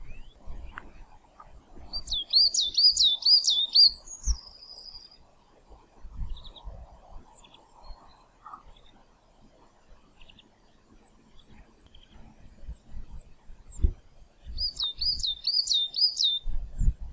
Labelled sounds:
Coal Tit (Periparus ater)
- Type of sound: song